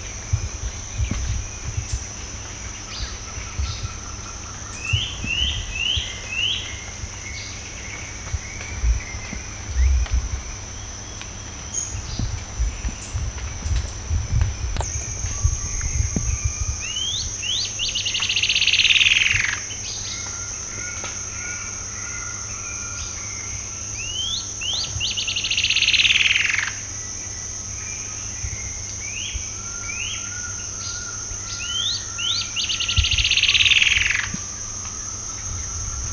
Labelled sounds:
Bluish-slate Antshrike (Thamnomanes schistogynus)
- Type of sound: call